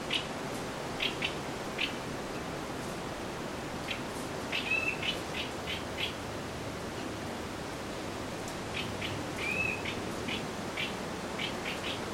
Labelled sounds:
Puff-throated Babbler (Pellorneum ruficeps)
- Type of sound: call
- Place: Khao Yai National Park, Thailand
- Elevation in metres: 700
- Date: 2013-12-06 12:00